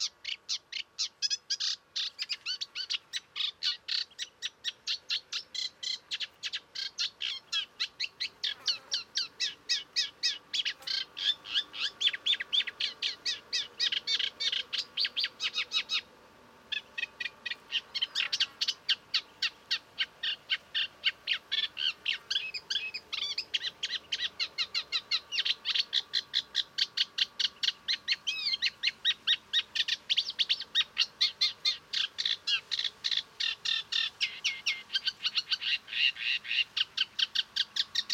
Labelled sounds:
African Reed Warbler (Acrocephalus baeticatus)
- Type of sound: song